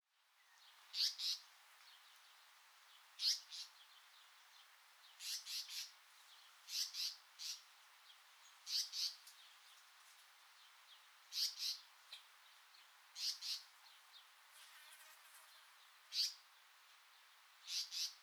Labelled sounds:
Indian Paradise Flycatcher (Terpsiphone paradisi)
- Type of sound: call
- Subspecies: leucogaster
- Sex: male
- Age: adult
- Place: Yakhchi Mina, Darvoz, Gorno-Badakhshan Autonomous Province, Tajikistan
- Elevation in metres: 1100
- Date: 2022-06-15 14:00